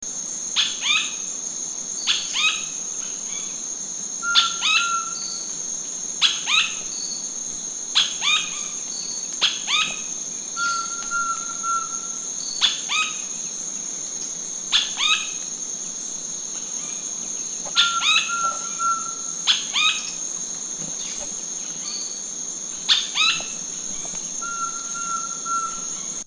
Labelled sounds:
White-eyed Foliage-gleaner (Automolus leucophthalmus)
- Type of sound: song
- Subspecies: leucophthalmus
- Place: Taquara - Belmonte, Bahia, Brazil
- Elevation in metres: 220
- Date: 2018-04-08 07:00
- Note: FCF2440 - Fonoteca Casa da Floresta